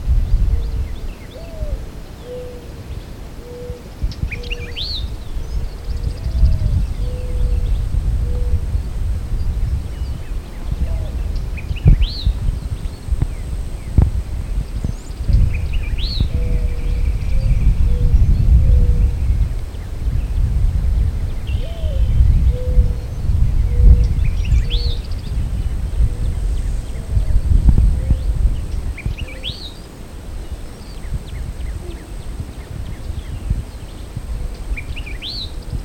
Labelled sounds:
White-eyed Vireo (Vireo griseus)
- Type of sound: song